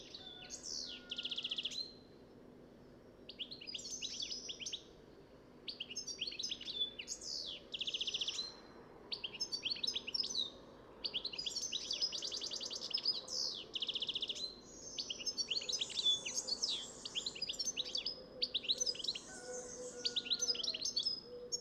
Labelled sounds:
European Goldfinch (Carduelis carduelis)
- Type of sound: song
- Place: Bernalda, Provincia di Matera, Basilicata, Italy
- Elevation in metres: 10
- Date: 2017-07-18 05:30
- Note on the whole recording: Group of birds on pine trees. On the background, Serin and after 2 minutes, an unknown species